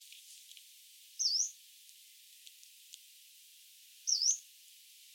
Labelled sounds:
Yellow-browed Warbler (Phylloscopus inornatus)
- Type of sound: call
- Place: Groot Olmen, Nationaal Park Kennemerduinen, Zandvoort, Netherlands
- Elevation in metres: 10
- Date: 2016-09-28 14:00